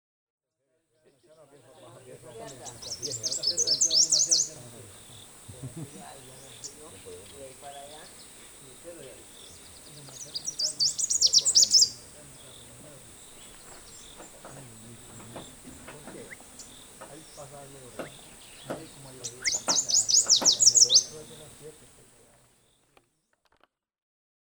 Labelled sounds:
Chestnut-capped Warbler (Basileuterus delattrii)
- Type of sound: song
- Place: El Salitre - Guata, Olancho, Honduras
- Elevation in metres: 750
- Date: 2013-05-02 09:00